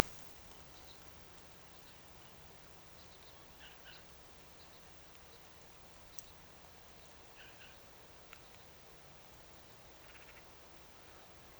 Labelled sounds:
Common Redpoll (Acanthis flammea)
- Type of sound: call
- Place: Arrondissement de Lons-le-Saunier (near Vincent-Froideville), Jura, Bourgogne-Franche-Comté, France
- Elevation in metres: 220
- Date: 2023-11-25 10:00